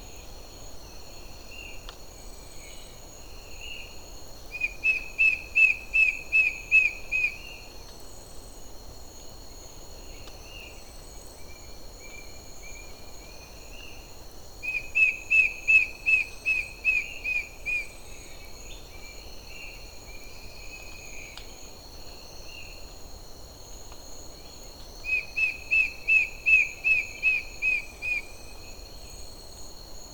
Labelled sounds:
Black-headed Antbird (Percnostola rufifrons)
- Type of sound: song